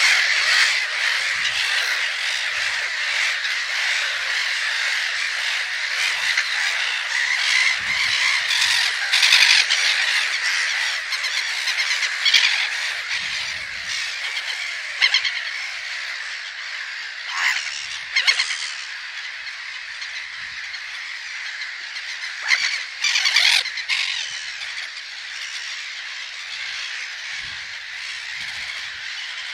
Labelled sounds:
Black-headed Gull (Chroicocephalus ridibundus)
- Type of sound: colony background with hatchlings